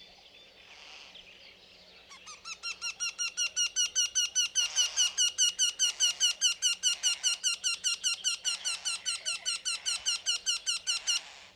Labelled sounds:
Eurasian Wryneck (Jynx torquilla)
- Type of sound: song